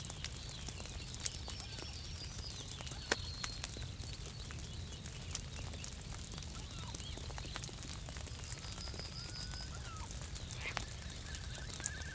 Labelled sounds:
Eurasian Curlew (Numenius arquata)